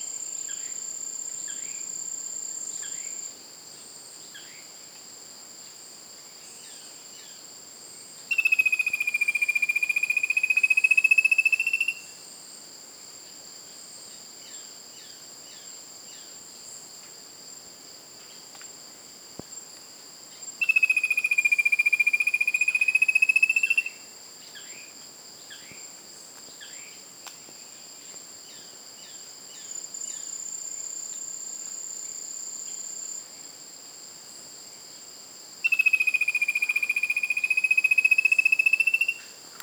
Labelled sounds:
Rufous-capped Antthrush (Formicarius colma)